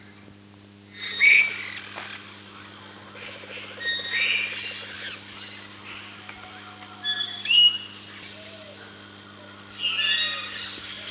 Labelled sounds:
White-bellied Parrot (Pionites leucogaster)
- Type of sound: call
- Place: Cocha Cashu Biological Station, Manu National Park, Peru
- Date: 2001-09-23
- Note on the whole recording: long series of calls by group in tree just before big storm. Habitat: Evergreen lowland forest, Flood plain forest. Ref: CC10B424